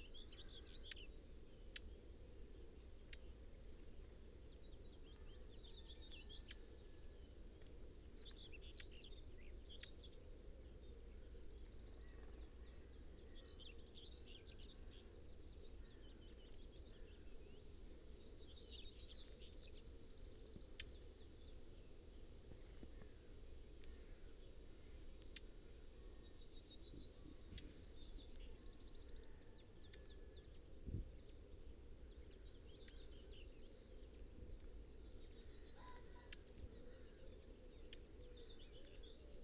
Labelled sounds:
Lesser Whitethroat (Curruca curruca)
- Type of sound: call